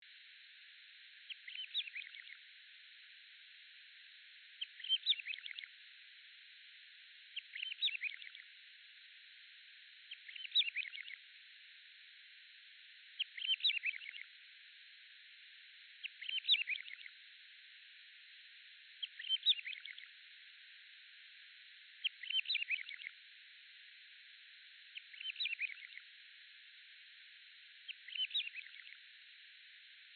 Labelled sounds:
Red Lark (Calendulauda burra)
- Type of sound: song
- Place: Pofadder, Namakwa, Northern Cape, South Africa
- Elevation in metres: 900
- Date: 2011-10-05 11:00